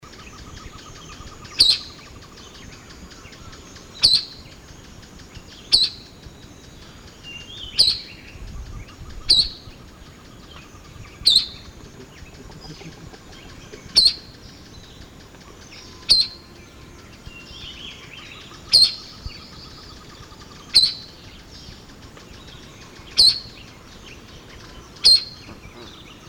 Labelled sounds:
Plain-brown Woodcreeper (Dendrocincla fuliginosa)
- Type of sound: call
- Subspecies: ridgwayi
- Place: Manabí: Río Ayampe, Ecuador
- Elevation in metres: 50
- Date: 1991-12-31 06:45